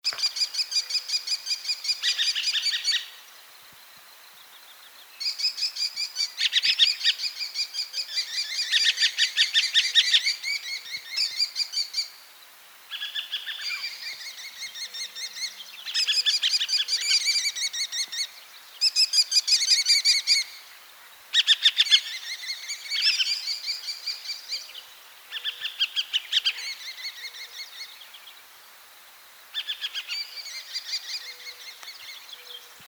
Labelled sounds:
Northern Harrier (Circus hudsonius)
- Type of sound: call
- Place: Nixon, Washoe County, Nevada, United States
- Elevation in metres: 1200
- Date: 2019-06-03 07:00